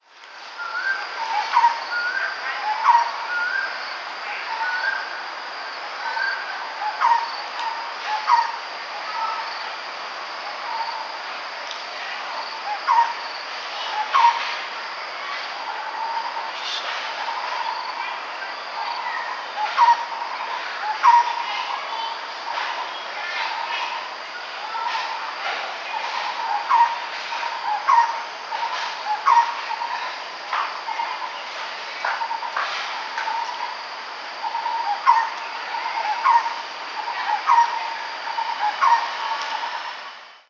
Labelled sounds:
Lineated Barbet (Psilopogon lineatus)
- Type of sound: call, subsong
- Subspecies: hodgsoni
- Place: BirdLife International (Asia) Office, Singapore
- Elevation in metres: 10
- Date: 2020-10-28 18:00